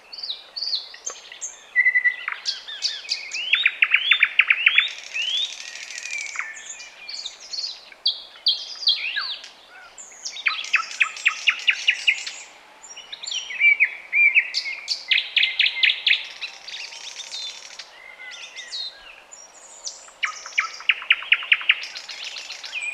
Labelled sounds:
Thrush Nightingale (Luscinia luscinia)
- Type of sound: song